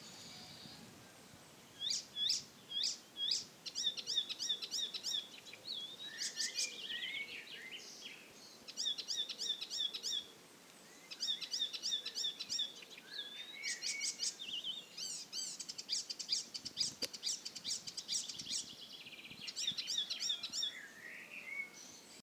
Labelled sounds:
Icterine Warbler (Hippolais icterina)
- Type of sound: song